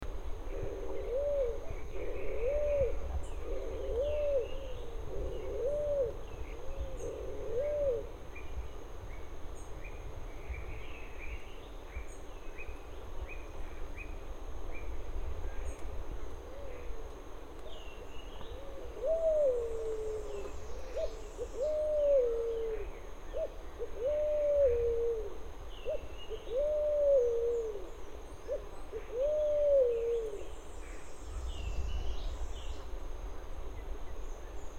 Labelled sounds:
Pale-vented Pigeon (Patagioenas cayennensis)
- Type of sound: song
- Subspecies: sylvestris
- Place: Forestal Belga (Cruce Caballero), San Pedro, Misiones, Argentina
- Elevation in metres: 420
- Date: 2019-10-12 17:00
- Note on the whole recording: BLL523-14 "AVES ARGENTINAS/AOP Inventario Fauna"